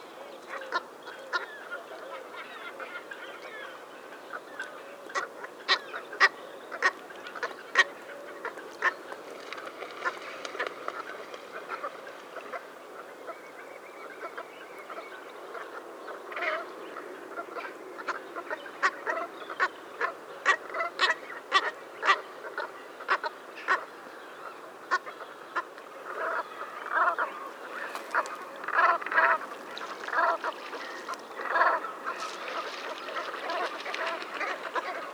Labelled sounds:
Brant Goose (Branta bernicla)
- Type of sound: call